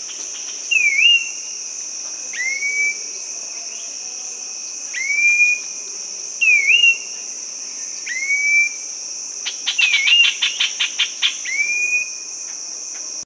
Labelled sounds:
Streaked Wren-Babbler (Gypsophila brevicaudata)
- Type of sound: song